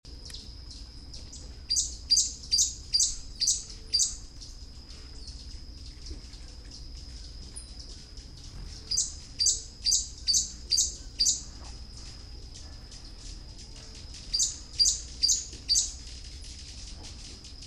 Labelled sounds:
Brown Violetear (Colibri delphinae)
- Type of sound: call
- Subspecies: delphinae
- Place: El Dorado Lodge, Santa Marta, Magdalena, Colombia
- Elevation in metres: 1900
- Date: 2016-04-03 15:00